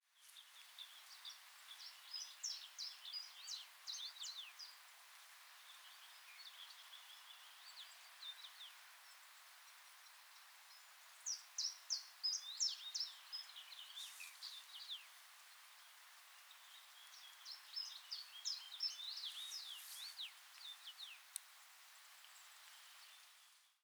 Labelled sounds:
Mountain Chiffchaff (Phylloscopus sindianus)
- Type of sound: subsong
- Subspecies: sindianus
- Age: adult
- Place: Vodzh, Shughnon, Gorno-Badakhshan Autonomous Province, Tajikistan
- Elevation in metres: 2600
- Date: 2022-06-17 09:30